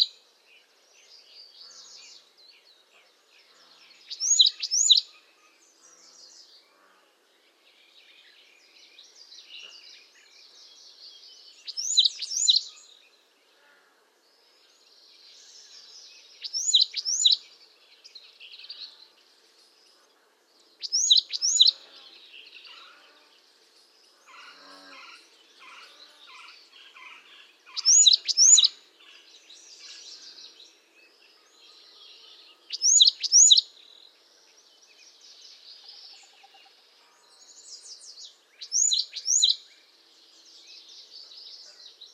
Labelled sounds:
Bewick's Wren (Thryomanes bewickii)
- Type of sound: song